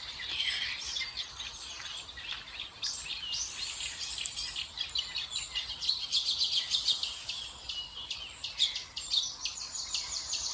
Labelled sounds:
Marsh Warbler (Acrocephalus palustris)